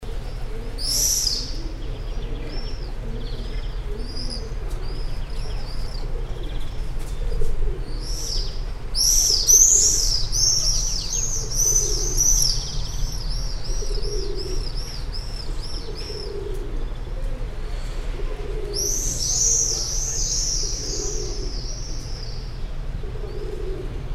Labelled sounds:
Common Swift (Apus apus)
- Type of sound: flight call
- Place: Lleida, El Segrià, Catalunya, Spain
- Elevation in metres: 170
- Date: 2023-05-20 21:00